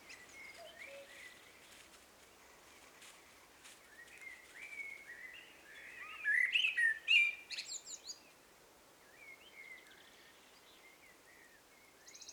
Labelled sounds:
Common Blackbird (Turdus merula)
- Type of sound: song